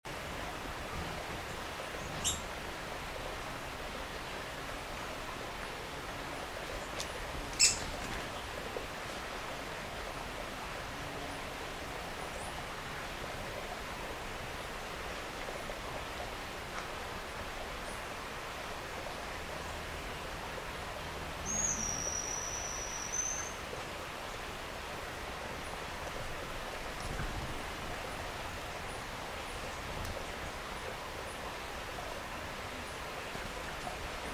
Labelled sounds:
Variegated Bristle Tyrant (Pogonotriccus poecilotis)
- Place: Reserva Bremen, bosque entresacado y secundarios, Colombia
- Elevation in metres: 1750
- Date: 2001-08-20